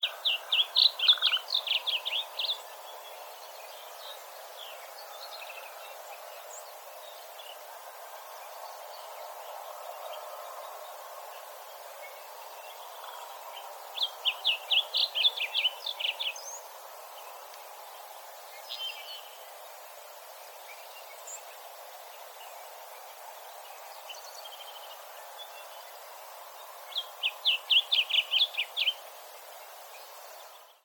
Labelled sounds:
Blue Grosbeak (Passerina caerulea)
- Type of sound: song
- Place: Yolo Bypass Wildlife Area, Yolo County, California, United States
- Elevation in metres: 10
- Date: 2020-04-25 08:30